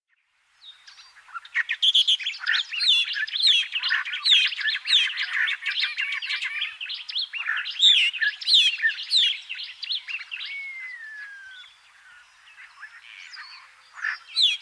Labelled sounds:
Long-tailed Mockingbird (Mimus longicaudatus)
- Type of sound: song
- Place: El Limon, Lambayeque, Peru
- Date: 2007-12-25 11:15
- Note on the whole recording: ID certainty 100%. (Archiv. tape 521 side A track 154 seq. A)